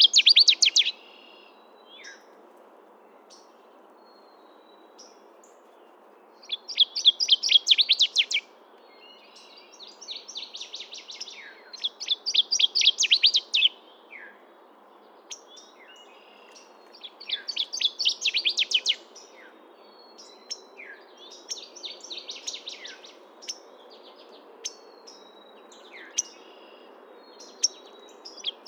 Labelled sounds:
Northern Waterthrush (Parkesia noveboracensis)